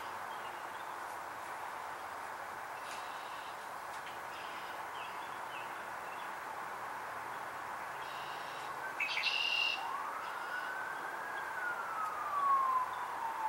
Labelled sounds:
Red-winged Blackbird (Agelaius phoeniceus)